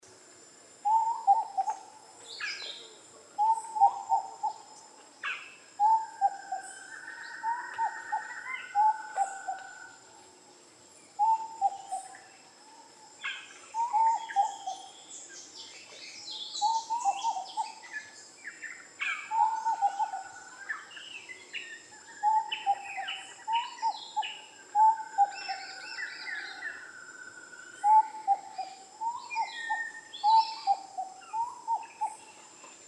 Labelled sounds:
Dusky Pigeon (Patagioenas goodsoni)
- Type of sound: song
- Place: El Valle-Utría National Park Trail, Colombia
- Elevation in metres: 30
- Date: 2017-01-26 08:56
- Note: Individual featured in XC368235, now joined by a second individual. Habitat: secondary forest